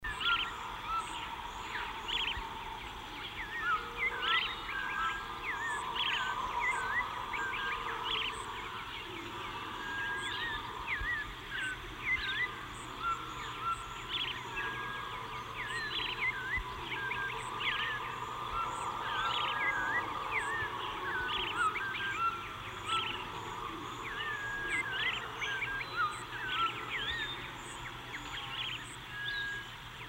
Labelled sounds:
White-throated Toucan (Ramphastos tucanus)
- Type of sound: song
- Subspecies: cuvieri
- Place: Finca La Pradera, Parroquia Remolinos, Municipio Puerto Lopez, Meta, Colombia
- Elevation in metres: 400
- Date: 2000-04-18